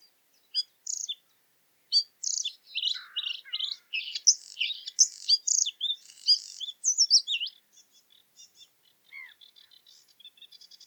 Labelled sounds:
Bluethroat (Luscinia svecica)
- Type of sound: song
- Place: Bernissart, Hainaut, Wallonie, Belgium
- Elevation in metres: 20
- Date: 2019-04-04 07:00